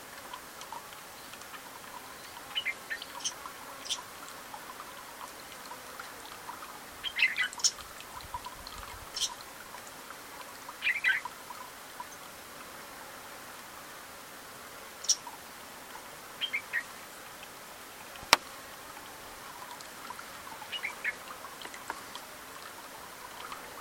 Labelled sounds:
Dark-capped Bulbul (Pycnonotus tricolor)
- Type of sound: call